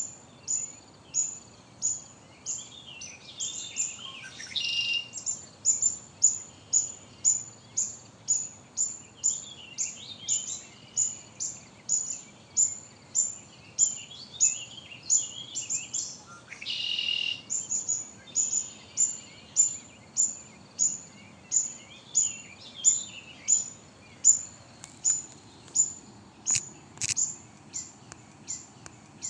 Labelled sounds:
Warbling Vireo (Vireo gilvus)
- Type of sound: song